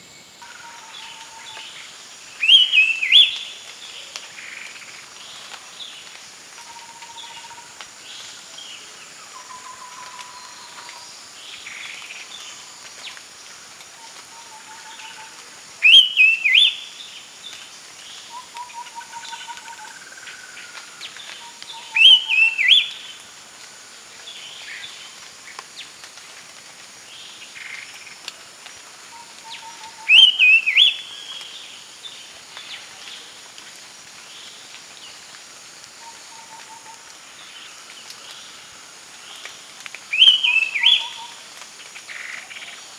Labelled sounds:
White-chested Babbler (Pellorneum rostratum)
- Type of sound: song
- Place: Sandakan District (near Sandakan), Bahagian Sandakan, Sabah, Malaysia
- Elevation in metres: 60
- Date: 1982-12-20 08:00
- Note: A few birds at edge of stream in primary forest